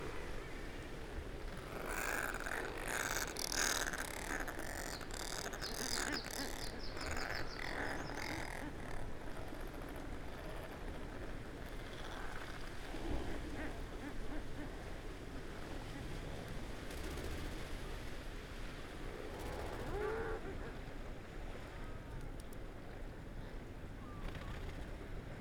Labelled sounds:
Razorbill (Alca torda)
- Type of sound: call
- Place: Marloes and St. Brides, Pembrokeshire, Wales, United Kingdom
- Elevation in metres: 10
- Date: 2016-05-16 17:30